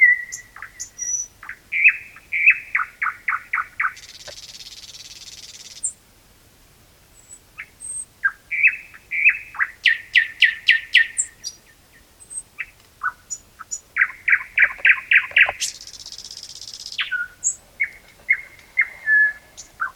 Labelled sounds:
Thrush Nightingale (Luscinia luscinia)
- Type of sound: song